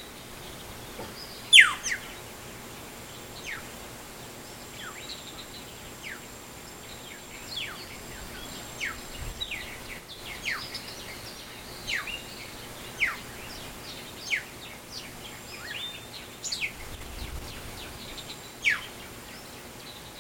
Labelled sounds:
Pearly-eyed Thrasher (Margarops fuscatus)
- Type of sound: song